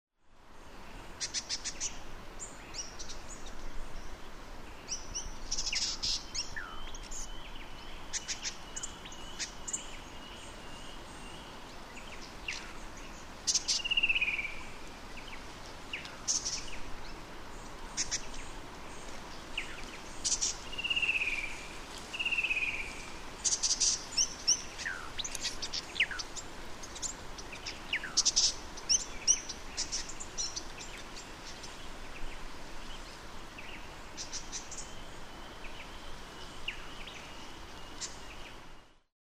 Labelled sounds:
Tasmanian Thornbill (Acanthiza ewingii)
- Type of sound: call
- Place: Waterfall Creek State Reserve, Bruny, Tasmania, Australia
- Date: 2023-10-31 09:00